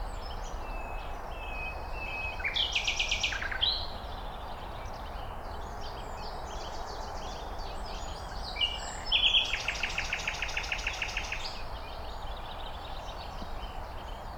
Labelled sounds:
Common Nightingale (Luscinia megarhynchos)
- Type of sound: song
- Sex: male
- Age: adult
- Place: Thorn Wood, Postling Wents, Kent, England, United Kingdom
- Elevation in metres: 100
- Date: 2022-05-04 07:30